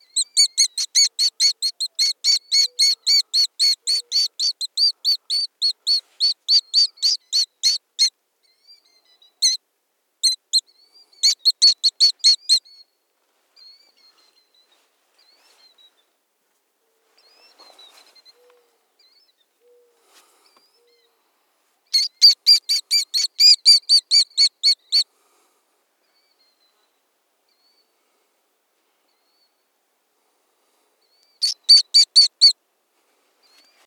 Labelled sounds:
Killdeer (Charadrius vociferus)
- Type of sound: call